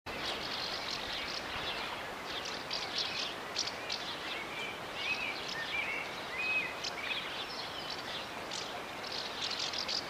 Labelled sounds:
Common House Martin (Delichon urbicum)
- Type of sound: call
- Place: ruta del agua, guillena, sevilla, andalucía, Spain
- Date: 2015-04-27